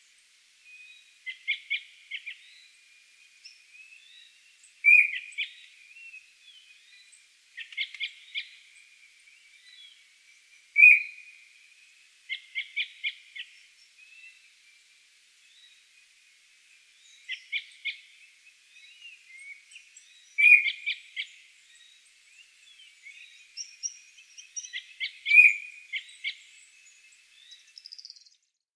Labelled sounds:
Oxapampa Antpitta (Grallaria centralis)
- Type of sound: song